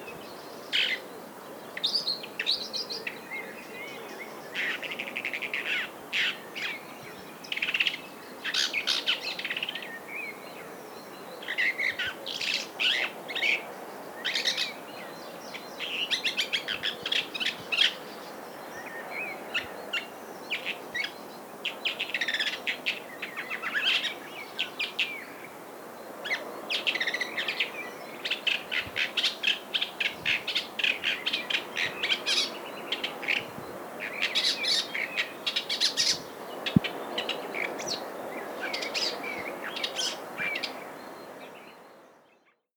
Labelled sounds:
Woodchat Shrike (Lanius senator)
- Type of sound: song